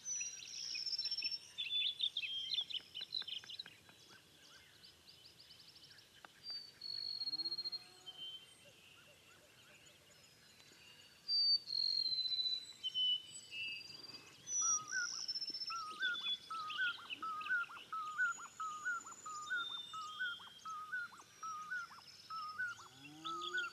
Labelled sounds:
Cassin's Sparrow (Peucaea cassinii)
- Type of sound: song